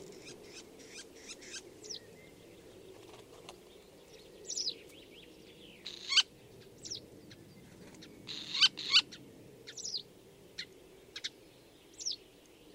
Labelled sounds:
Red-backed Shrike (Lanius collurio)